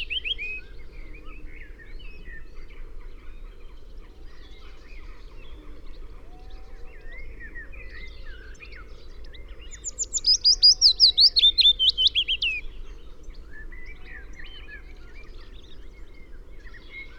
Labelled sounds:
Willow Warbler (Phylloscopus trochilus)
- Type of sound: song